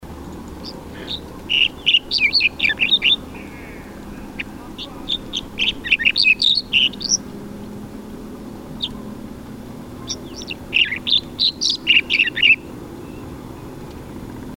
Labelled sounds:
Black-headed Bunting (Emberiza melanocephala)
- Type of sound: song
- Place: saldi pond, India
- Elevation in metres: 110
- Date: 2013-01-30 09:00